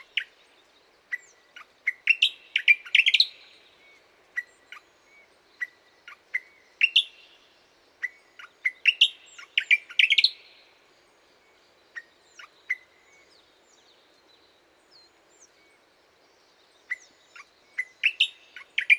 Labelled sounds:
Gray's Grasshopper Warbler (Helopsaltes fasciolatus)
- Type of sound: song
- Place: Bol'shaya Rechka, Irkutsky District, Irkutskaya oblast', Russian Federation
- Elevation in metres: 460
- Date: 2019-06-29 08:00